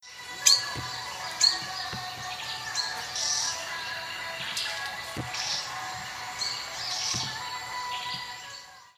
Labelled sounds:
Forest Wagtail (Dendronanthus indicus)
- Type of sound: call
- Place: Phnom Penh, Lvea Em, Kandal Province, Cambodia
- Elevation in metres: 10
- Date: 2018-10-19 13:30